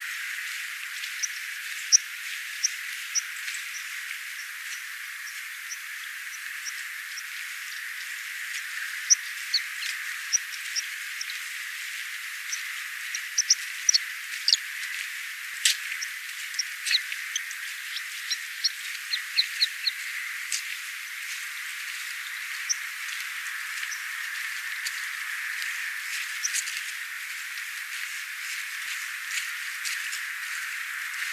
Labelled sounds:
White-throated Dipper (Cinclus cinclus)
- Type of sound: flight call
- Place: Augsburg, Lech km 47, 0--km 50, 4, Germany
- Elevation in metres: 500
- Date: 2013-11-22 08:30
- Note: in mixed forest -- flight at river Lech